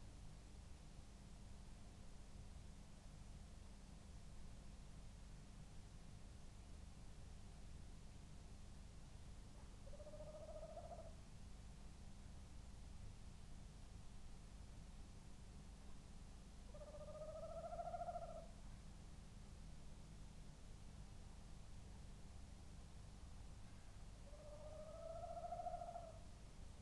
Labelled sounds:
Tawny Owl (Strix aluco)
- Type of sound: call